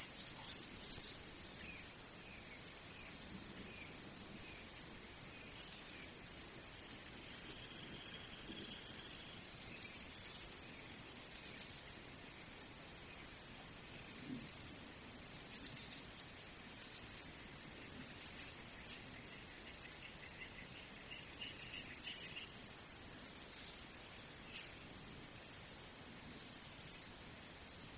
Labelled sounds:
Crimson Sunbird (Aethopyga siparaja)
- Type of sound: call, song
- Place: Way Kambas NP, Lampung, Sumatra, Indonesia
- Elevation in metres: 30
- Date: 2015-03-07 17:00